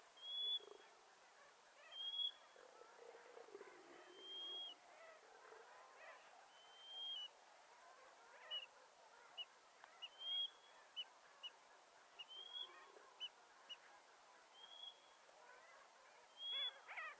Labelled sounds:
Black-bellied Storm Petrel (Fregetta tropica)
- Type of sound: song
- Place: Ile Haute, France
- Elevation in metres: 0
- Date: 2019-12-15 23:00
- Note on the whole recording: - Un éléphant de mer (Mirounga leonina)